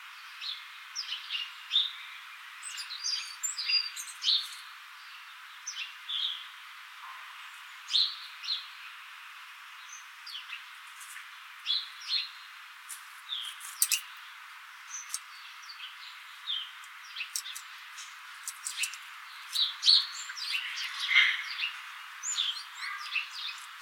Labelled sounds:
Common Chaffinch (Fringilla coelebs)
- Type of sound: alarm call